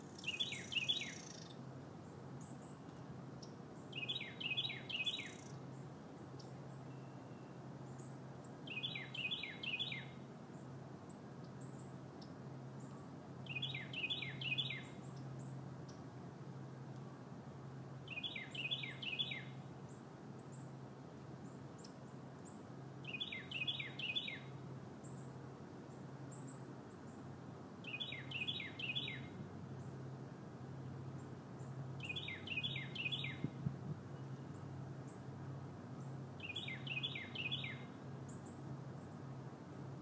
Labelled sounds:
Carolina Wren (Thryothorus ludovicianus)
- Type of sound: call, song
- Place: Richfield River Silt area, East Baton Rouge Parish, LA, United States
- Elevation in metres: 10
- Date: 2016-02-28 08:30
- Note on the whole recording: A pair recorded in the dense understory of Batture woodland along the Mississippi River. Recorded with my iPhone and Edutige EIM-001 external microphone